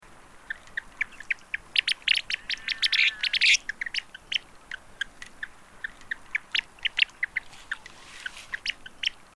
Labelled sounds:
Puna Plover (Charadrius alticola)
- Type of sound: song? and calls
- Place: Lagunas Yauriviri, Ayacucho, Peru
- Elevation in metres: 4520
- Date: 2011-03-29 12:00
- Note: natural vocalization, from three birds aggressively interacting on the edge of the lake. Extremely heavy wind noise partially filtered out